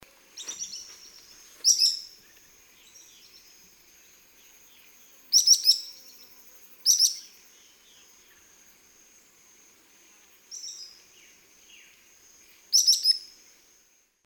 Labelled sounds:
Swallow-winged Puffbird (Chelidoptera tenebrosa)
- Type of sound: call
- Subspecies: tenebrosa
- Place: Brazil Serra dos Carajás. Rio Itacaiúnas, Brazil
- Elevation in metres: 170
- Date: 2005-10-27 15:03